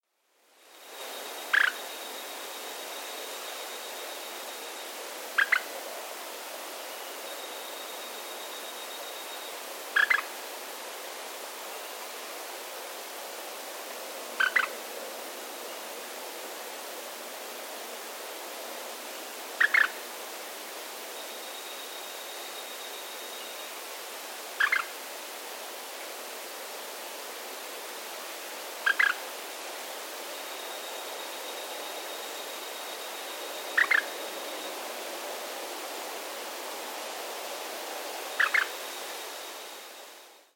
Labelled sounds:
Small-headed Elaenia (Elaenia sordida)
- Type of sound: call
- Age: adult
- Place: Parque Estadual Lago Azul, Campo Mourão, Paraná, Brazil
- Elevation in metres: 650
- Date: 2020-07-25 17:30